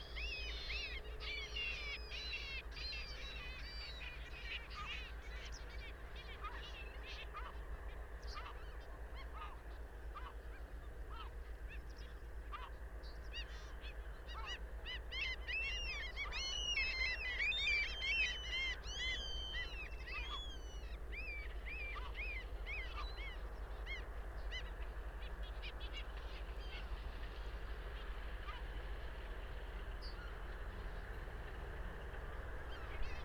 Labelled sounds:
European Herring Gull (Larus argentatus)